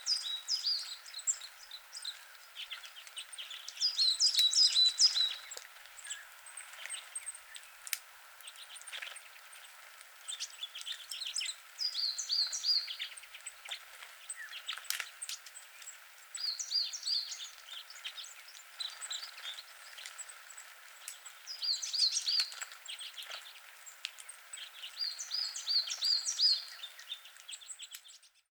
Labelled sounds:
Coal Tit (Periparus ater)
- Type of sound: song